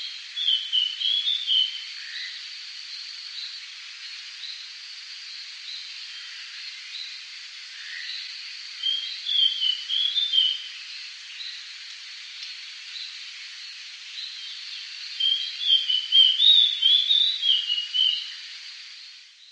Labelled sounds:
Iringa Akalat (Sheppardia lowei)
- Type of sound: song